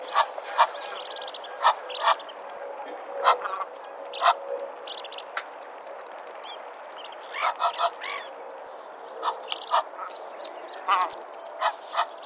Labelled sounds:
Egyptian Goose (Alopochen aegyptiaca)
- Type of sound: song
- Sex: female, male
- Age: juvenile
- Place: Kensington Garden, London, England, United Kingdom
- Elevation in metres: 30
- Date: 2016-02-26 07:30
- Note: Zoom H6 & Røde VideoMicro With week-old chicks